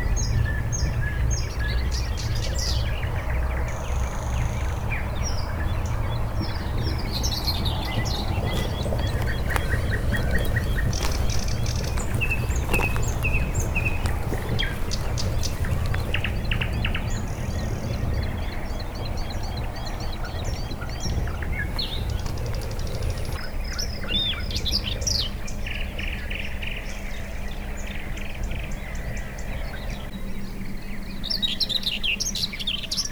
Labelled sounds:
Common Whitethroat (Curruca communis)
- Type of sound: song